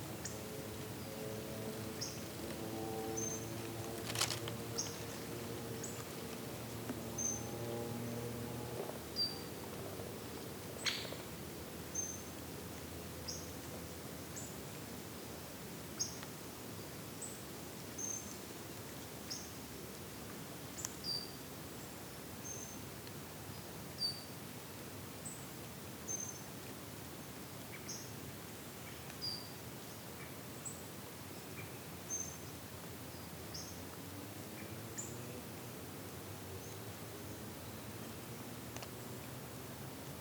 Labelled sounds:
Hawfinch (Coccothraustes coccothraustes)